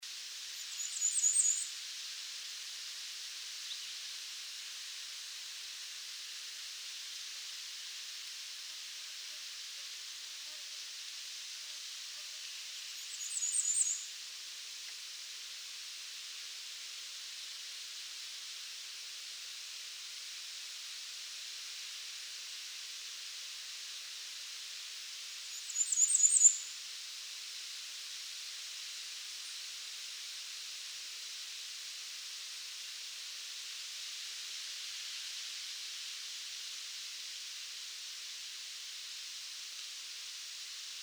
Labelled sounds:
Bay-breasted Warbler (Setophaga castanea)
- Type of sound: song
- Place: Fort Nelson, British Columbia, Canada
- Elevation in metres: 460
- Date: 2014-06-17 11:42
- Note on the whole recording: singing from lower branches of canopy aspens; unlike my troubles with this species at Beaver Lake, this bird was actually seen! At Ft. Nelson Demonstration Forest. 3rd recording of this individual; recording gets better in the second half